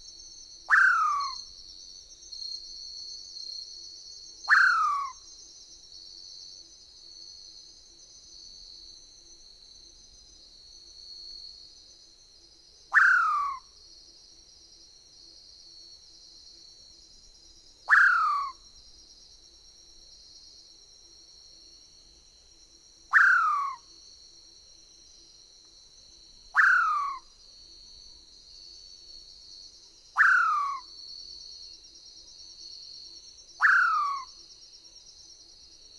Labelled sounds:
Ocellated Poorwill (Nyctiphrynus ocellatus)
- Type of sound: song